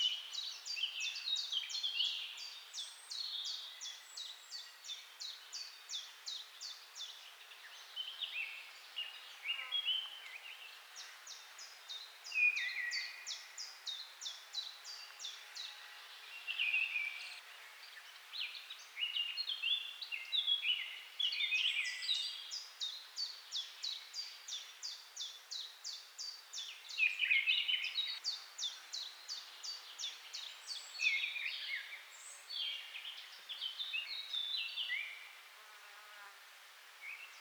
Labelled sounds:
Mistle Thrush (Turdus viscivorus)
- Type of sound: song